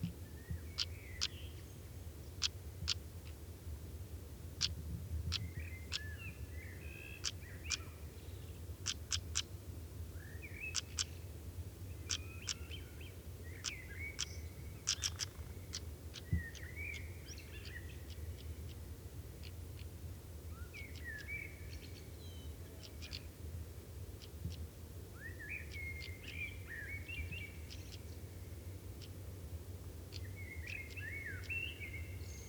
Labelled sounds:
European Stonechat (Saxicola rubicola)
- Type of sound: alarm call